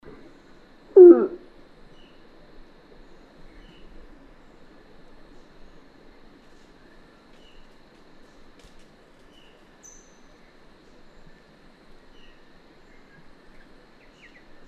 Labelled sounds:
Papuan Eagle (Harpyopsis novaeguineae)
- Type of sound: call
- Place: Ciraubri, Arfak Mountains, Papua, Indonesia
- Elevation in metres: 1700
- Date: 2009-07-19 08:00
- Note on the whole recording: from a perched bird